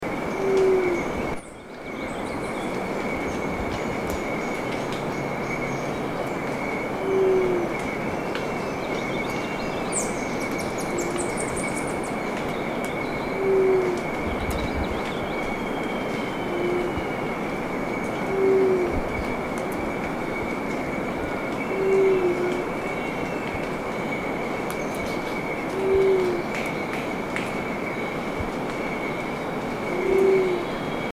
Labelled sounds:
Lined Quail-Dove (Zentrygon linearis)
- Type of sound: song
- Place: Pico Humboldt Trail, Parque Nacional Sierra Nevada, Mérida, Venezuela
- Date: 2007-01-12 06:00